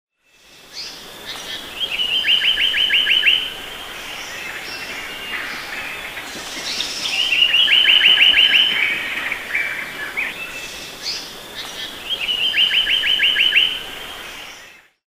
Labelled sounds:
Red-bellied Paradise Flycatcher (Terpsiphone rufiventer)
- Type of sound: song
- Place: KEEP Bandas, Kakamega Forest, Kenya
- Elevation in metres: 1625
- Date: 2012-02-29 6:15